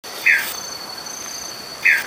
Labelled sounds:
Olivaceous Elaenia (Elaenia mesoleuca)
- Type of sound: song
- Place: Pirenopolis. Pirineus State Park, Brazil
- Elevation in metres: 850
- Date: 2018-10-06 7:25